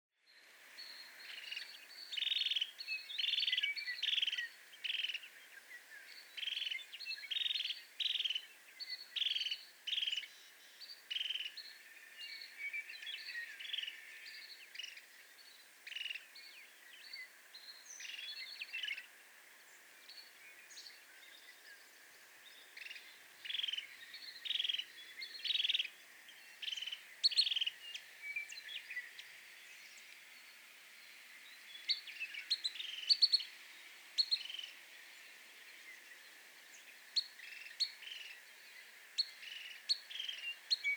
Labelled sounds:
Pygmy Nuthatch (Sitta pygmaea)
- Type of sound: call
- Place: Cuyamaca Rancho State Park, San Diego County, California, United States
- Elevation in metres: 1400
- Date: 2012-03-15 14:30
- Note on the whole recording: several from a flock